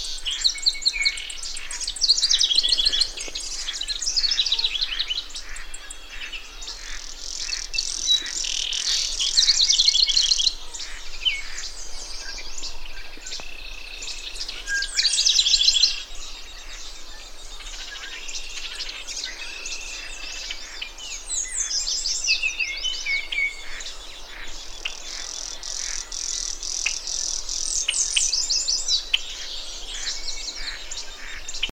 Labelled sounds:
Clay-colored Sparrow (Spizella pallida)
- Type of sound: song